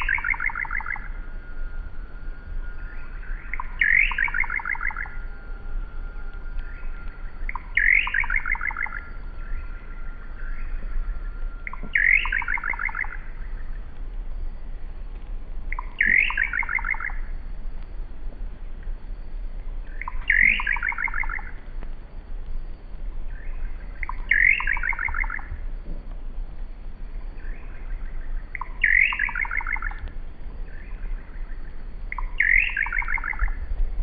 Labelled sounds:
Little Nightjar (Setopagis parvula)
- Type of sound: song